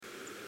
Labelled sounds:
Song Thrush (Turdus philomelos)
- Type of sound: nocturnal flight call
- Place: Montpellier, Hérault, Languedoc-Roussillon, France
- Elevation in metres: 50
- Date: 2020-03-28 22:23